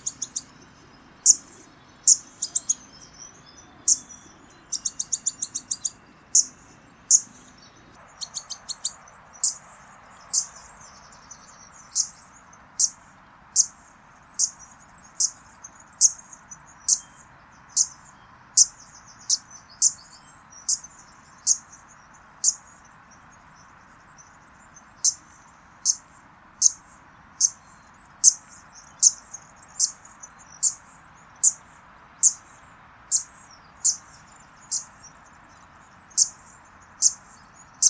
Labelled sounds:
Zitting Cisticola (Cisticola juncidis)